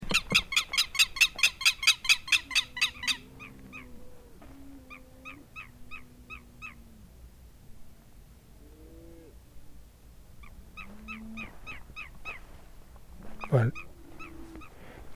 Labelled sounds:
Andean Lapwing (Vanellus resplendens)
- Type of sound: song
- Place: Abra Pampa, Cochinoca, Jujuy Province, Argentina
- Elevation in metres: 3500
- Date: 2013-01-20 12:00